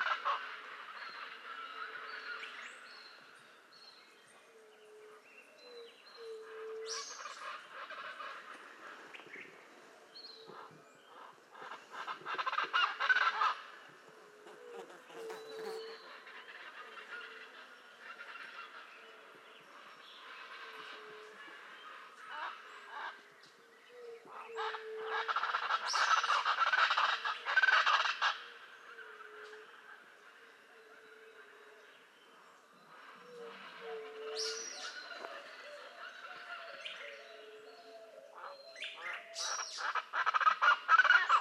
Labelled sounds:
Rufous-bellied Chachalaca (Ortalis wagleri)
- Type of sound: song